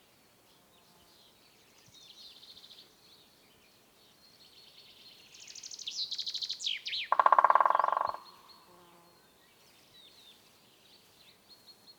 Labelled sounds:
Great Spotted Woodpecker (Dendrocopos major)
- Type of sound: drumming